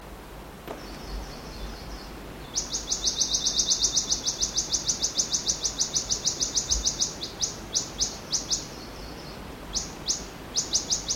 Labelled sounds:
Chinese Leaf Warbler (Phylloscopus yunnanensis)
- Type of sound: song
- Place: Wolong, at Wo Yu Ping, China
- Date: 1999-06-04
- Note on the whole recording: Previously published on AVoCet as AV5438. Certainty: 100%. ID determined by: first incessant call, in response to playback, bird appeared which gave the second set of calls, but presumably this is the same species [Ed.: matches XC cuts]. Response to playback. GPS: xeno-canto